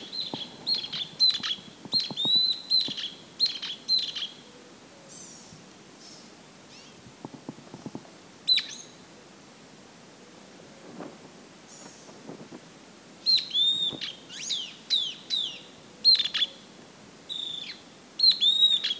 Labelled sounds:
Southern Beardless Tyrannulet (Camptostoma obsoletum)